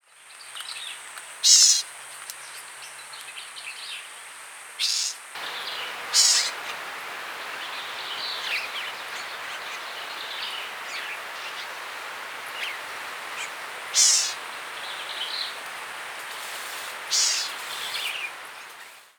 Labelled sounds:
Black-capped Gnatcatcher (Polioptila nigriceps)
- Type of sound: call
- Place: Green Valley, Pima County, Arizona, United States
- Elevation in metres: 1400
- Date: 2015-08-01 07:30